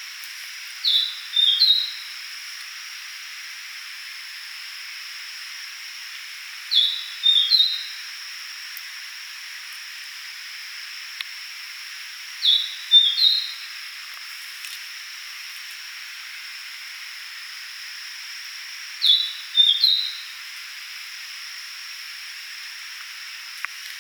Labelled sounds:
Neumann's Warbler (Urosphena neumanni)
- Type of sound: call